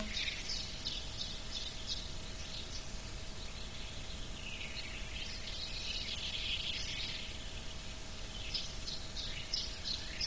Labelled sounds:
Common Chiffchaff (Phylloscopus collybita)
- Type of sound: song
- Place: Alsberget, Vilhelmina, Västerbotten, Sweden
- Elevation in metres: 700
- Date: 2019-06-12 03:02
- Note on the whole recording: SNR 36dB(ISO/ITU)